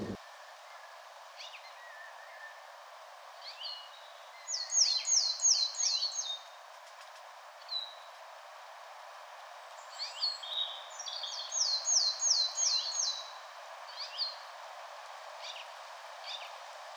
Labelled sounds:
Willow Tit (Poecile montanus)
- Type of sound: song
- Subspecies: kleinschmidti
- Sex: male
- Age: adult
- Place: Loch Ken, Dumfries and Galloway, Scotland, United Kingdom
- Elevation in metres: 60
- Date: 2024-03-04 14:27
- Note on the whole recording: Song of a male of a resident pair